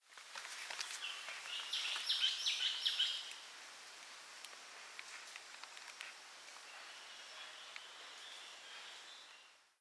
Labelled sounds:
Bridled Honeyeater (Bolemoreus frenatus)
- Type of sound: song
- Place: Cape Tribulation, Douglas Shire, Queensland, Australia
- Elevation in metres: 20
- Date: 2017-07-23 10:30
- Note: Walking the Dubuji boardwalk